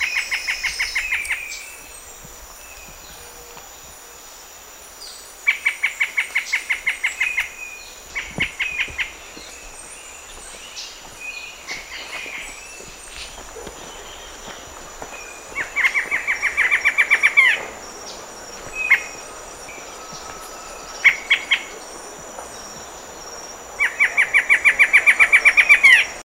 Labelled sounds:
Black-hooded Antshrike (Thamnophilus bridgesi)
- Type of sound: song